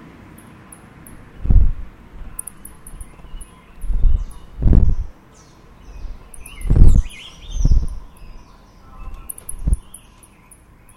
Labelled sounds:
Black-billed Thrush (Turdus ignobilis)
- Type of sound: dawn song